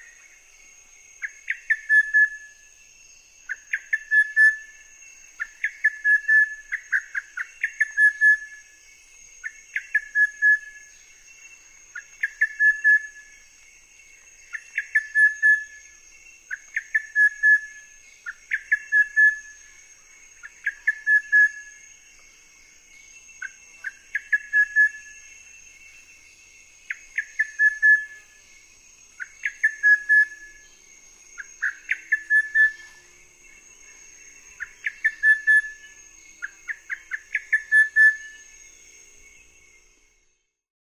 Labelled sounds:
Rufous-winged Illadopsis (Illadopsis rufescens)